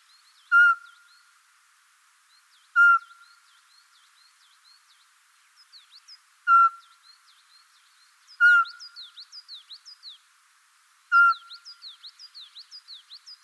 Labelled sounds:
Eurasian Pygmy Owl (Glaucidium passerinum)
- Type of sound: song